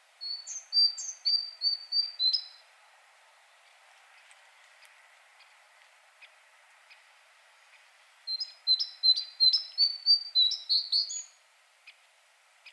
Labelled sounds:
Great Tit (Parus major)
- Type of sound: song